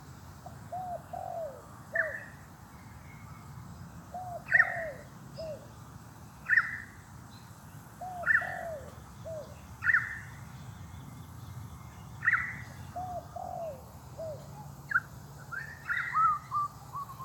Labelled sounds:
Little Friarbird (Philemon citreogularis)
- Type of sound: call
- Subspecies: citreogularis
- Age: adult
- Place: Aspley, Brisbane City, Queensland, Australia
- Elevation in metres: 30
- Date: 2020-02-23 06:05
- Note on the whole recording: territorial call (presumedly); single bird of a foraging pair flew to nearby high perch (TV antenna) and began calling - this modulated note differs from the plainer note used when actually foraging (see XC529175); Brown Honeyeater note at 0:14.5 and Grey Butcherbird at 0:16